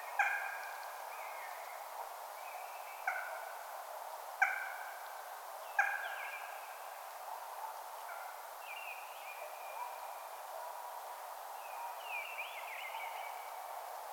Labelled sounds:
Northern Goshawk (Accipiter gentilis)